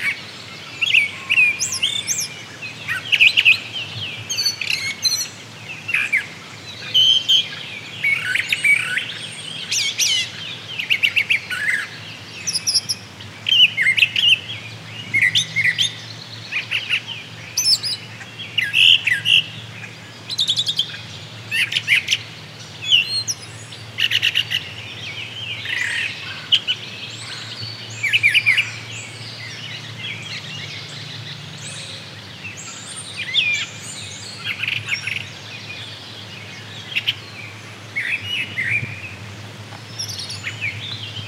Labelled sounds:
Brown Thrasher (Toxostoma rufum)
- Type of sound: song